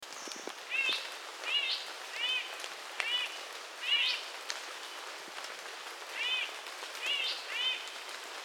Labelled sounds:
Grey-eyed Bulbul (Iole propinqua)
- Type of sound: song?
- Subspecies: propinqua
- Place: Cuc Phuong NP, Vietnam
- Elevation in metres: 500
- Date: 2010-02-21 09:38